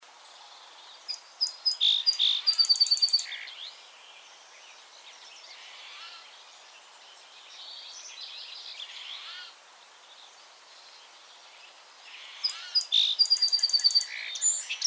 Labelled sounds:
Song Sparrow (Melospiza melodia)
- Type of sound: song
- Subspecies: heermanni
- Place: Old Mission Dam, San Diego River, San Diego County, United States
- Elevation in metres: 100
- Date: 1995-06-11
- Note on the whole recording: cooperi in G&M